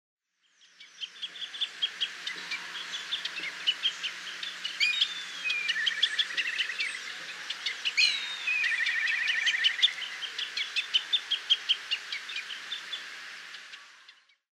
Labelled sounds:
Yellow-billed Kite (Milvus aegyptius)
- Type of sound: call
- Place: Ghion park, Addis Ababa, Ethiopia
- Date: 2015-11-29 11:00